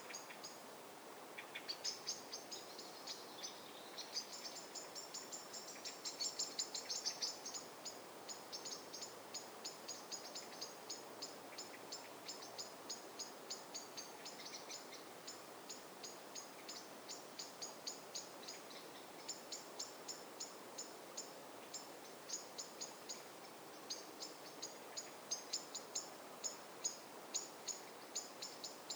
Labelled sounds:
Common Blackbird (Turdus merula)